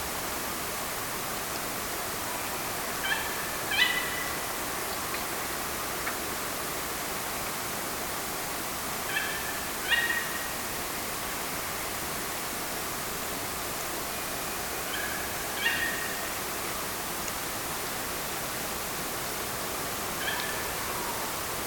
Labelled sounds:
Tawny Owl (Strix aluco)
- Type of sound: call